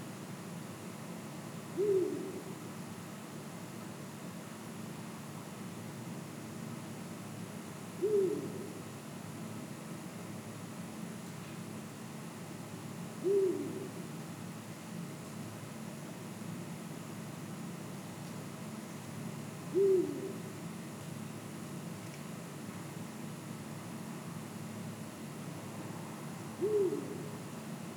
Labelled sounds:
Eurasian Eagle-Owl (Bubo bubo)
- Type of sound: song